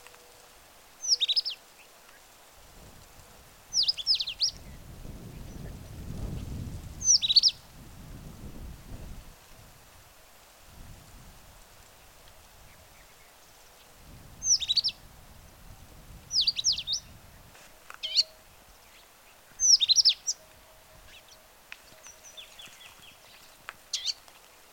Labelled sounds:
Indian Robin (Copsychus fulicatus)
- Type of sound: imitation, song
- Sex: male
- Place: Balachod Nani, Kutch, Gujarat, India
- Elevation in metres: 130
- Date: 2012-02-20 17:00
- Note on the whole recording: One male mimicking White-naped Tit- Parus nuchalis